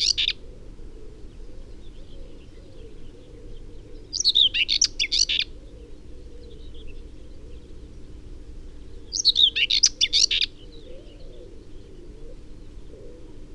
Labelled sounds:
Common Whitethroat (Curruca communis)
- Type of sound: song